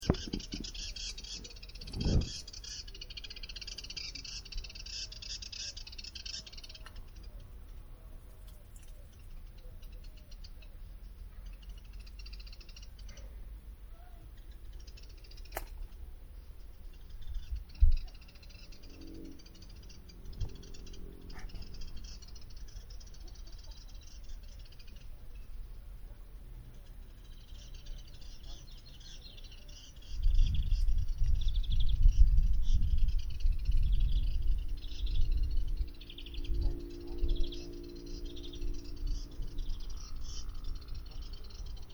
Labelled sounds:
Eurasian Blackcap (Sylvia atricapilla)
- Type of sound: alarm call
- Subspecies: pauluccii
- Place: Narbolia, Provincia di Oristano, Sardegna, Italy
- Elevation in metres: 10
- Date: 2016-06-25 11:00